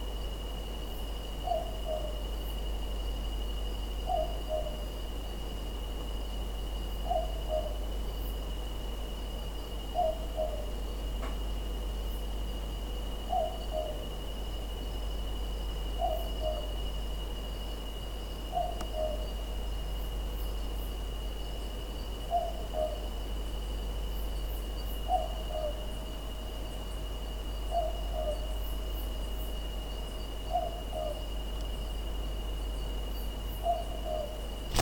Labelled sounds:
Australian Boobook (Ninox boobook)
- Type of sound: call